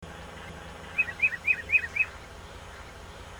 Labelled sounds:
Rufous-browed Peppershrike (Cyclarhis gujanensis)
- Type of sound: song
- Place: Estância Santa Maria - Jaguarão, Rio Grande do Sul, Brazil
- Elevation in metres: 25
- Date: 2004-06-08